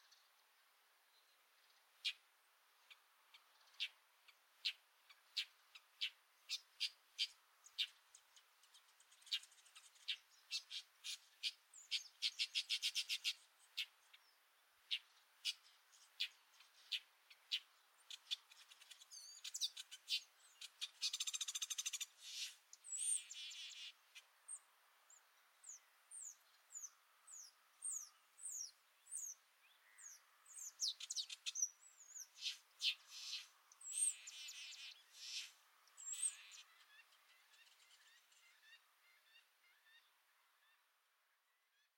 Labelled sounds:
Black-headed Weaver (Ploceus melanocephalus)